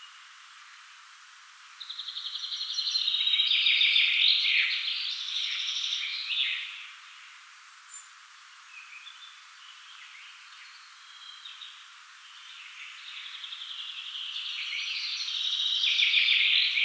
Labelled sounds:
Common Chaffinch (Fringilla coelebs)
- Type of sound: song